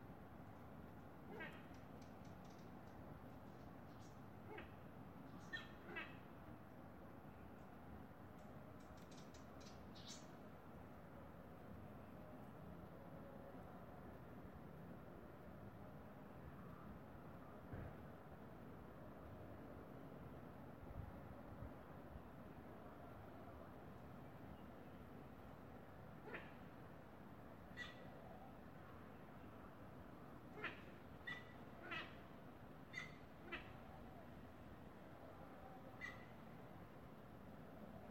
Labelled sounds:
Silvery-cheeked Hornbill (Bycanistes brevis)
- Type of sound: call